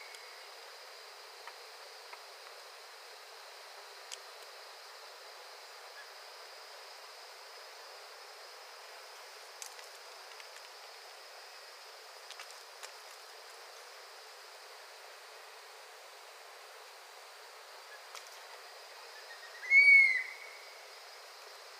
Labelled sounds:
Black Hawk-Eagle (Spizaetus tyrannus)
- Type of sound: song